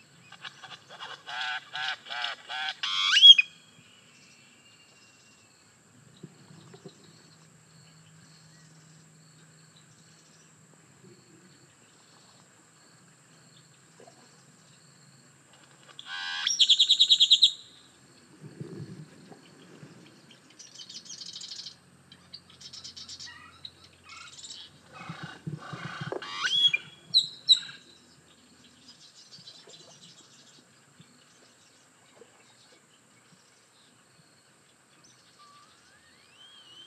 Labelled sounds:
Great-tailed Grackle (Quiscalus mexicanus)
- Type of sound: song